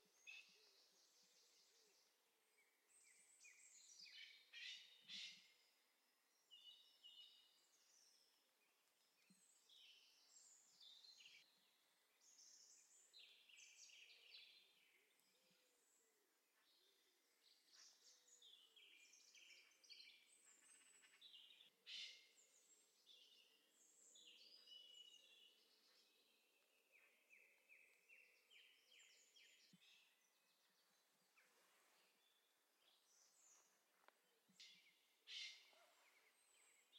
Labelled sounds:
Golden Pheasant (Chrysolophus pictus)
- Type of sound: song
- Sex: male
- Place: Lytham Hall, Lytham, Fylde, Lancashire, England, United Kingdom
- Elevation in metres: 10
- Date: 2012-03-17 07:00
- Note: non-established introduced population. Recorded using a Sony PCM-M10 digital audio recorder. Edited using Audacity; high pass filter